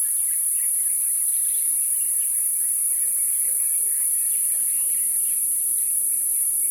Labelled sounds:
Lühder's Bushshrike (Laniarius luehderi)
- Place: Rubanda (near Luhizha), Rubanda, Mkoa wa Magharibi, Uganda
- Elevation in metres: 2300
- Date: 2023-05-04 08:00